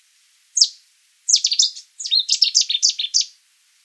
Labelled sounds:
Cetti's Warbler (Cettia cetti)
- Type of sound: song
- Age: adult
- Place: Etang du Bagnes, Languedoc-Rousillon, France
- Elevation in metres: 0
- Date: 2021-10-05 12:30